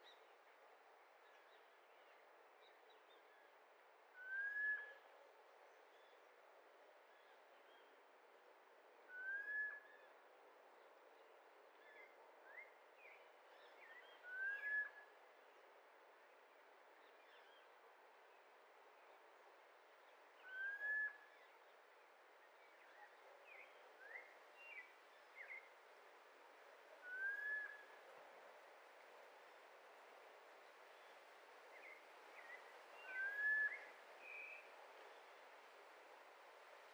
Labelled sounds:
Lesser Ground Cuckoo (Morococcyx erythropygus)
- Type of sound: call